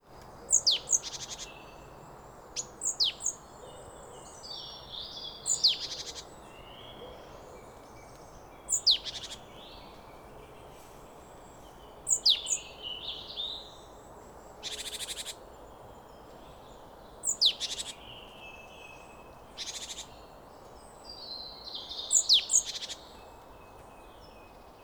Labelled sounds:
Great Tit (Parus major)
- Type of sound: call
- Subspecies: major
- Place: King's Lynn and West Norfolk District, Norfolk, England, United Kingdom
- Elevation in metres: 10
- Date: 2023-05-26 08:30